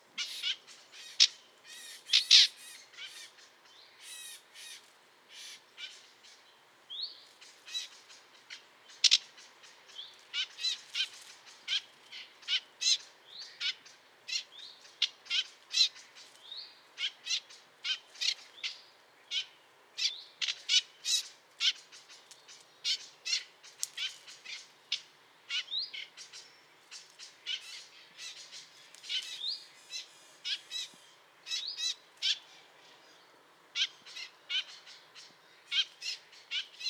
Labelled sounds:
Eurasian Reed Warbler (Acrocephalus scirpaceus)
- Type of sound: alarm call, call, various calls
- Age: juvenile
- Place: Les Bréviaires, Yvelines, Île-de-France, France
- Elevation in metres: 170
- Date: 2019-08-03 06:30